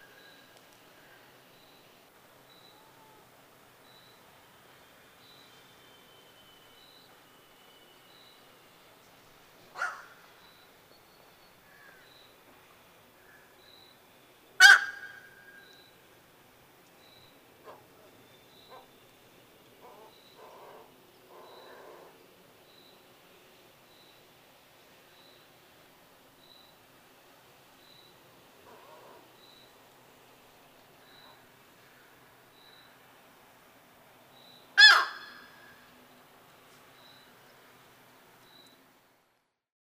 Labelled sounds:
Yellow-crowned Night Heron (Nyctanassa violacea)
- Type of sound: call